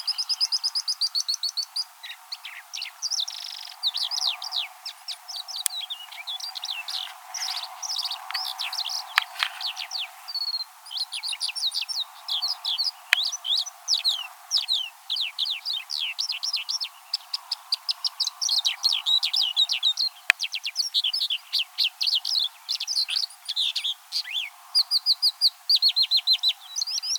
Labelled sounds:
White-winged Lark (Alauda leucoptera)
- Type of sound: song